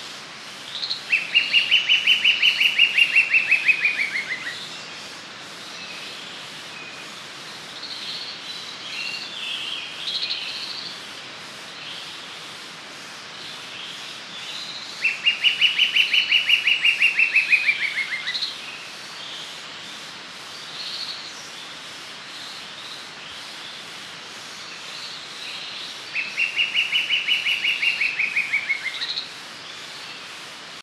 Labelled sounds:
Planalto Woodcreeper (Dendrocolaptes platyrostris)
- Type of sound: song